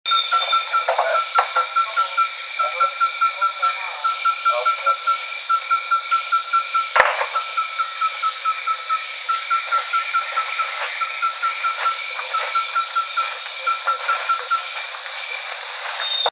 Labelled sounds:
Yellow-throated Tinkerbird (Pogoniulus subsulphureus)
- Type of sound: song
- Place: Rhoko Forest (Cercopan), Iko Esai, Cross River., Nigeria
- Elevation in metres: 150
- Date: 2015-04-02 09:30
- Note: Singing from a bare snag at the top of a tree in a small clearing